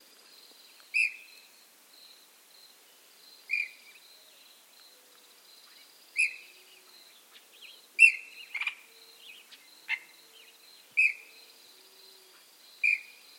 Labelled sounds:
Ash-throated Flycatcher (Myiarchus cinerascens)
- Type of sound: call
- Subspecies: cinerascens
- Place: Water Canyon, Socorro County, New Mexico, United States
- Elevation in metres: 2100
- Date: 2013-07-14 6:05
- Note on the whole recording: Just outside Water Canyon Campground, in fairly open juniper scrub habitat. Natural intervals